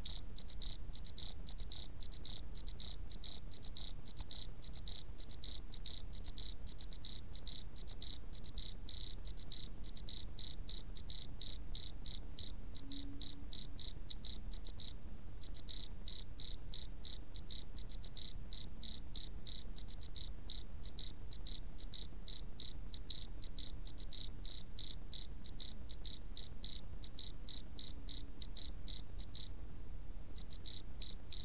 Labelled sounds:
Truljalia versicolor
- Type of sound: calling song